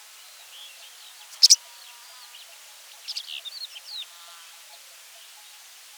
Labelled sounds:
European Serin (Serinus serinus)
- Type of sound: call, flight call
- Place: Tudela (near Ablitas), Navarra, Navarra, Spain
- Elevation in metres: 380
- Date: 2018-07-03 07:00